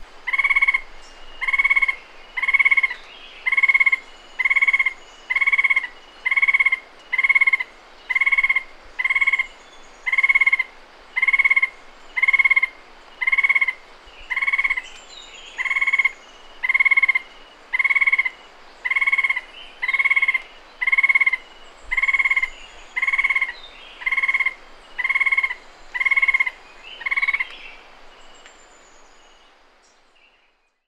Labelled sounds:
Tatama Tapaculo (Scytalopus alvarezlopezi)
- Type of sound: song
- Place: Las Tangaras, Colombia
- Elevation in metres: 1800